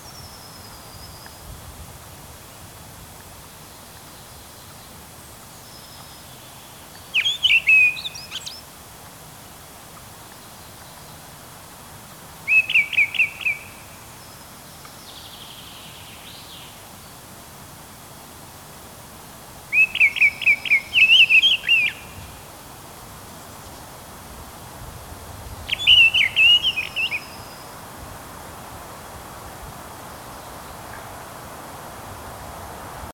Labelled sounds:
Mistle Thrush (Turdus viscivorus)
- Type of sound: song